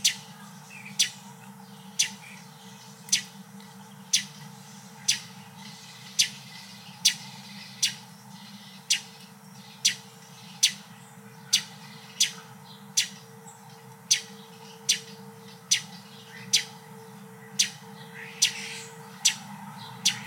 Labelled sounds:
Eurasian Tree Sparrow (Passer montanus)